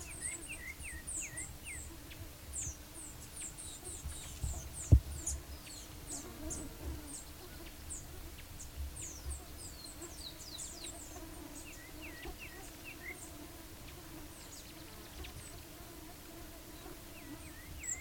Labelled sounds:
Campina Thrush (Turdus arthuri)